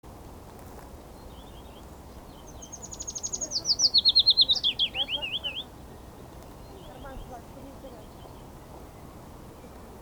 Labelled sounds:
Willow Warbler (Phylloscopus trochilus)
- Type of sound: song
- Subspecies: acredula
- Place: Viktoriya, gorod Cheboksary, Chuvashia, Russian Federation
- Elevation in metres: 120
- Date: 2018-05-13 09:00